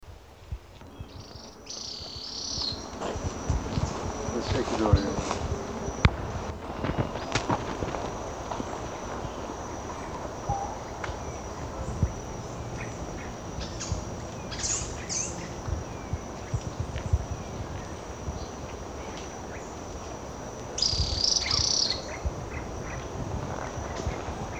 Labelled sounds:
Ecuadorian Tyrannulet (Phylloscartes gualaquizae)
- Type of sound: call, song
- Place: Aguas Verdes, San Martin, Peru
- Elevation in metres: 1100